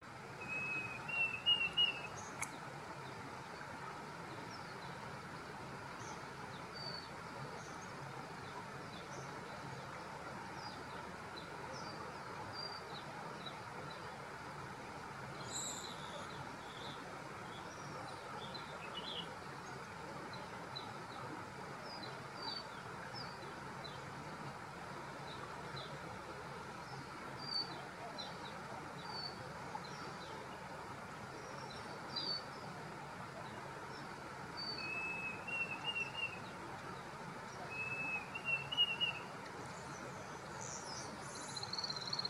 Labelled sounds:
Diederik Cuckoo (Chrysococcyx caprius)
- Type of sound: song
- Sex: male
- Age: adult
- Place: Dhofar Governorate, Oman
- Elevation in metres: 110
- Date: 2018-08-31 08:00